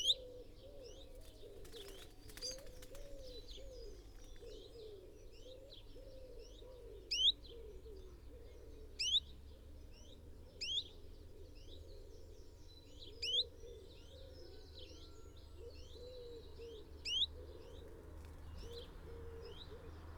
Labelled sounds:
Common Chiffchaff (Phylloscopus collybita)
- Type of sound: call